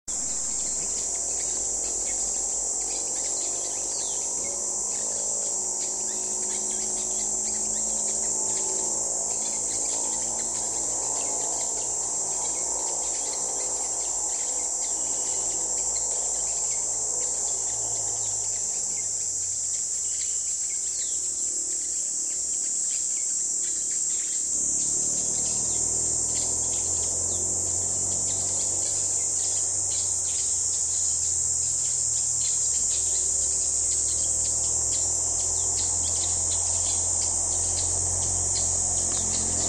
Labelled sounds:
Malagasy Green Sunbird (Cinnyris notatus)
- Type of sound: call
- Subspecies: voeltzkowi
- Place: Djando, Comoros
- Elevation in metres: 160
- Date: 2014-12-08 16:00
- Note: Twittering calls of this taxon were rather odd, would be interested to see genetic work on what it really is, a split would not be very surprising